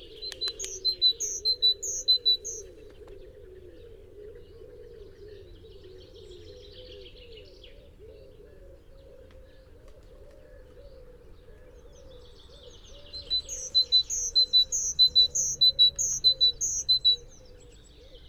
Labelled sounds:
Great Tit (Parus major)